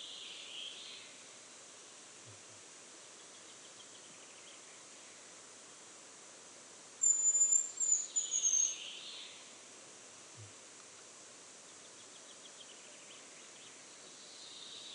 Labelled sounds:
Hazel Grouse (Tetrastes bonasia)
- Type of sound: song